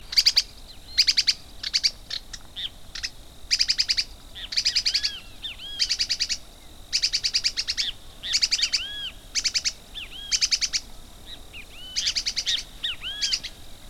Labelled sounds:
Spix's Spinetail (Synallaxis spixi)
- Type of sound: call
- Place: Itapoá - Volta Velha, Santa Catarina, Brazil
- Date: 2004-08-09 17:00
- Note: (Archiv. tape 333 side B track 42 seq. B)